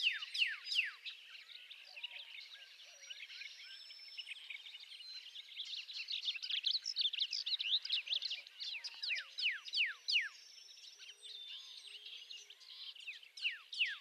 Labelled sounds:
Pyrrhuloxia (Cardinalis sinuatus)
- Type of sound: song